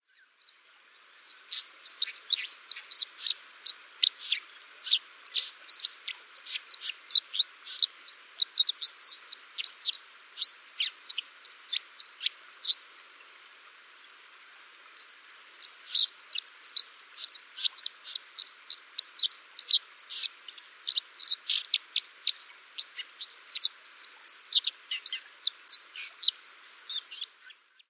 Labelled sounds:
White-throated Dipper (Cinclus cinclus)
- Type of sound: song
- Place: Høylandet, Nord-Trøndelag, Norway
- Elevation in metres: 20
- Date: 2018-03-26 15:00